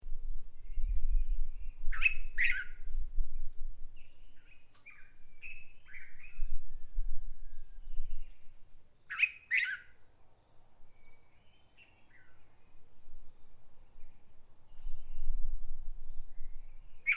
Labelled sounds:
White-spectacled Bulbul (Pycnonotus xanthopygos)
- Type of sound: song
- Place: Vered Yericho, Israel
- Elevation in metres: -120
- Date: 2012-03-13 6:49
- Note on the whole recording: Recorded at dawn in the courtyard, recording is original only converted into MP3- format